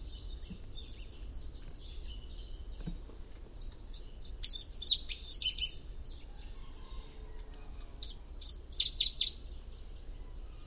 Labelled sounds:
Rusty-crowned Ground Sparrow (Melozone kieneri)
- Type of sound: song